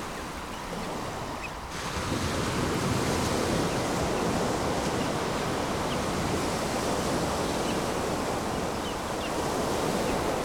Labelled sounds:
Ruddy Turnstone (Arenaria interpres)
- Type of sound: call